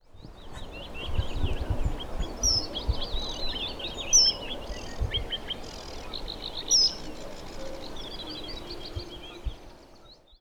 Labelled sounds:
Common Kingfisher (Alcedo atthis)
- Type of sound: flight call
- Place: Broadland (near Strumpshaw), Norfolk, England, United Kingdom
- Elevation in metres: 0
- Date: 2017-05-11 07:30